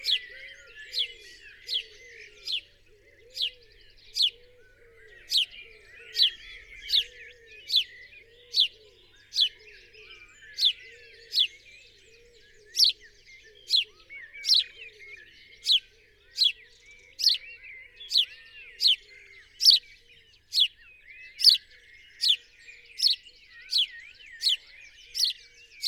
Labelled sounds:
House Sparrow (Passer domesticus)
- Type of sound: call
- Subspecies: domesticus
- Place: Ryedale District, (near Helperthorpe), North Yorkshire, England, United Kingdom
- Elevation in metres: 80
- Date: 2019-04-22 05:07
- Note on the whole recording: House sparrow call ... not filtered ... parabolic ... background noise